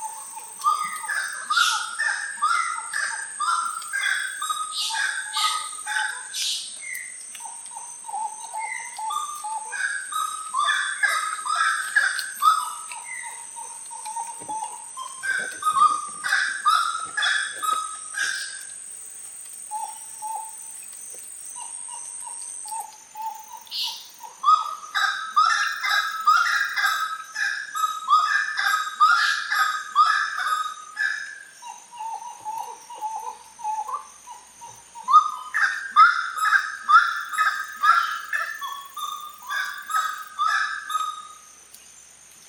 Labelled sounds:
Grey-cowled Wood Rail (Aramides cajaneus)